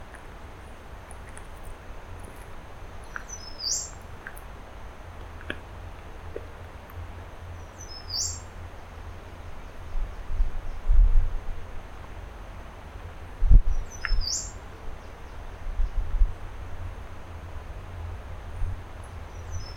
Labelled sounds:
Canebrake Wren (Cantorchilus zeledoni)
- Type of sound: masl approx song
- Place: Rincon De la Vieja NP, Costa Rica
- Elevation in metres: 700
- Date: 2022-04-19 10:00